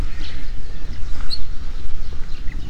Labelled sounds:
Long-tailed Rosefinch (Carpodacus sibiricus)
- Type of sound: call, flight call
- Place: Ulaanbaatar, Xan-Uul, Ulaanbaatar, Mongolia
- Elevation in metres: 1200
- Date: 2023-05-21 10:35